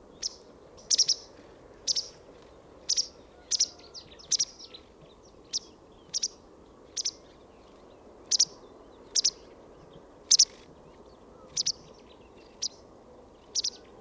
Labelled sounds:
White Wagtail (Motacilla alba)
- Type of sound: call
- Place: ميسور, Province de Boulemane, Fès-Meknès, Morocco
- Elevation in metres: 850
- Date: 2019-01-04 09:00